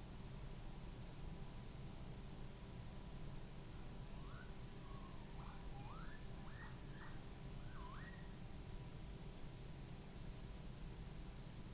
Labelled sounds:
Tawny Owl (Strix aluco)